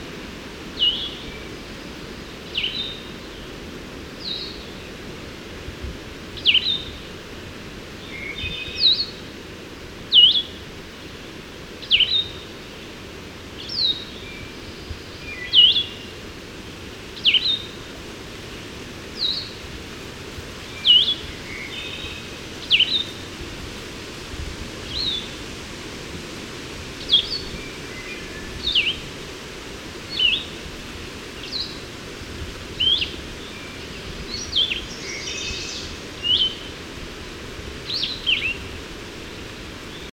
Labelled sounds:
Blue-headed Vireo (Vireo solitarius)
- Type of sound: song